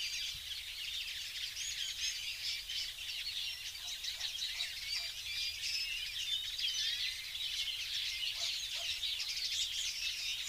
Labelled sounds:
Common Linnet (Linaria cannabina)